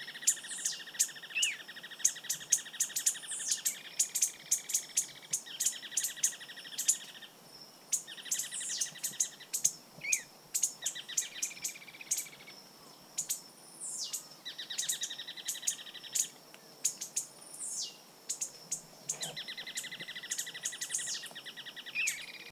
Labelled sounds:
Shrike-like Tanager (Neothraupis fasciata)
- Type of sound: call